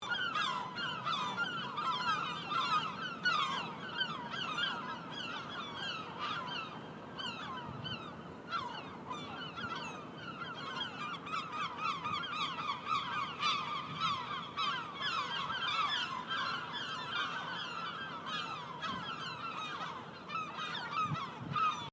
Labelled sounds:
European Herring Gull (Larus argentatus)
- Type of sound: call, flight call
- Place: Great Britain (near Aberdeen), Aberdeen City, Scotland, United Kingdom
- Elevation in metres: 10
- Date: 2019-07-03 08:30